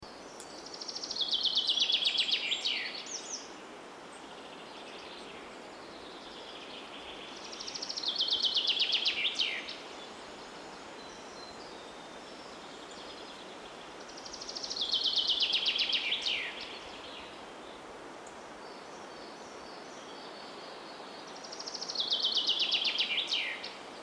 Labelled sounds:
Common Chaffinch (Fringilla coelebs)
- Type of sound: song
- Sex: male
- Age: adult
- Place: Zarasų seniūnija (near Šiurpiškės), Zarasai District Municipality, Utena County, Lithuania
- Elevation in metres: 180
- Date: 2023-06-12 10:30
- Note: No changes on sound - as recorded